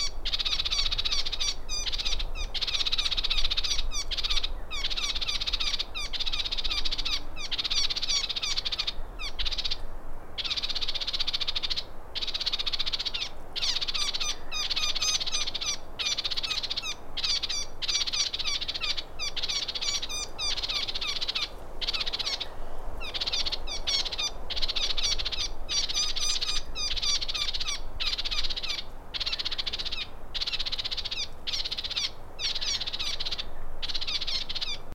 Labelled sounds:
Yunnan Nuthatch (Sitta yunnanensis)
- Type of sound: call